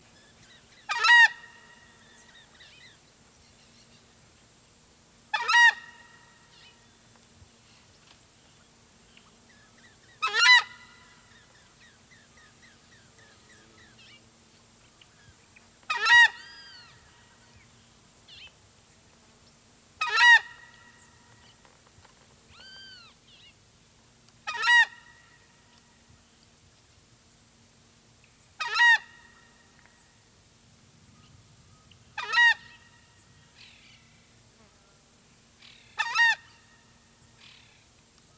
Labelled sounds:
Southern Screamer (Chauna torquata)
- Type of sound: call
- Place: Transpantaneira, Mato Grosso, Brazil
- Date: 2005-07-28 10:00
- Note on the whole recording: ID certainty 100%. (Archiv. tape 376 side B track 28 seq. B)